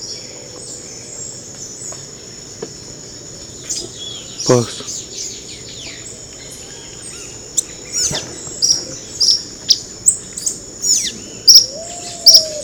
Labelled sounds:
Scaly-breasted Hummingbird (Phaeochroa cuvierii)
- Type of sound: song